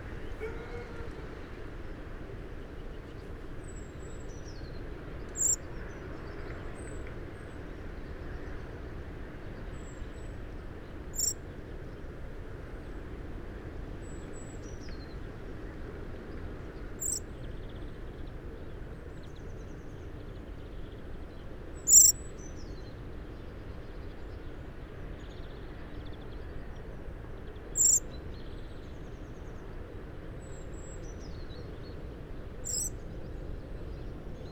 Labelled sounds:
Common Blackbird (Turdus merula)
- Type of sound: call